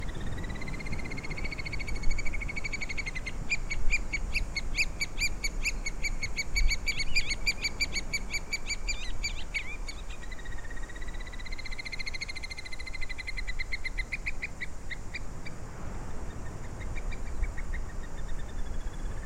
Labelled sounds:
Variable Oystercatcher (Haematopus unicolor)
- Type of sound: song
- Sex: female, male
- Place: Torrent Bay, Tasman, New Zealand
- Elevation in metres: 0
- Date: 2018-02-02 08:00
- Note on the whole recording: 2 display birds